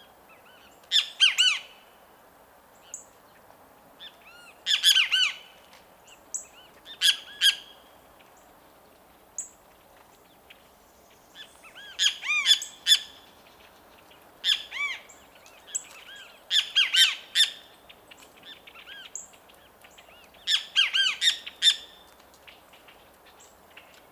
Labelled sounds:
Great Kiskadee (Pitangus sulphuratus)